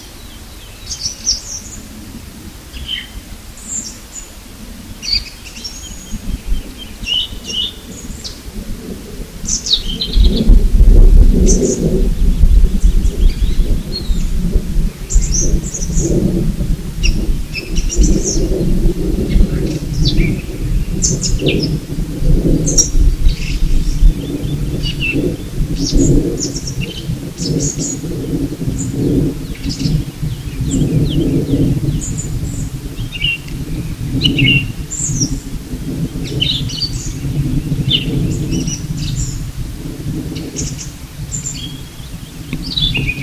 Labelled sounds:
Song Thrush (Turdus philomelos)
- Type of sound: song